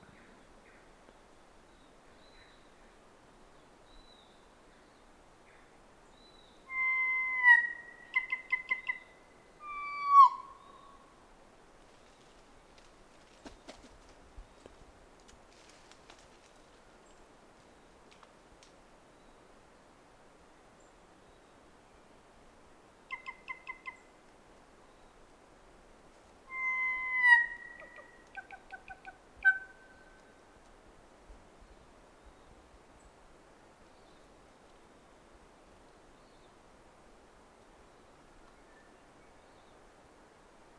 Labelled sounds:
North Island Kokako (Callaeas wilsoni)